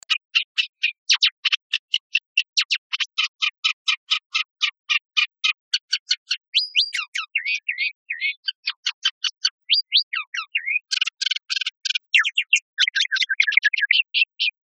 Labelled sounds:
African Reed Warbler (Acrocephalus baeticatus)
- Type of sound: imitation, song
- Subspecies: baeticatus
- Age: adult
- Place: Pixley Ka Seme Local Municipality (near Wakkerstroom), Eastvaal District Council, Mpumalanga, South Africa
- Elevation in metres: 1700
- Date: 2006-12-22 06:30
- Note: Mimicry of Lesser Swamp Warbler at the end of this clip